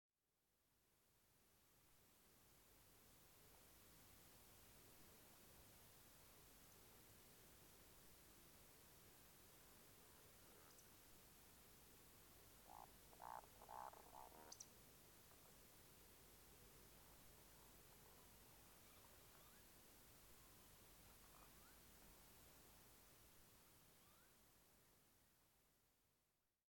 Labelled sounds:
Eurasian Woodcock (Scolopax rusticola)
- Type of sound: dawn song, flight call
- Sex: male
- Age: adult
- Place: Rùm, Highland Council, Scotland, United Kingdom
- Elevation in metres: 10
- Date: 2023-05-04 04:23